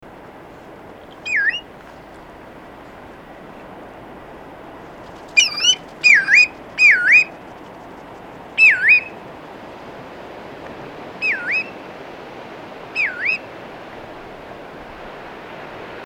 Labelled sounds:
Bristle-thighed Curlew (Numenius tahitiensis)
- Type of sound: call
- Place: Anchor Point, Kenai Peninsula, Alaska, United States
- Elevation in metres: 0
- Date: 2013-05-21 10:00
- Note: calls from a single bird flushing off a small tidal pool on a mixed gravel and sand beach, with the first call given while perched, and the rest in flight. This individual was associated with a migrating flock of up to seven others of the same species, but often spent time away from the main group, and was more vocal than most of those birds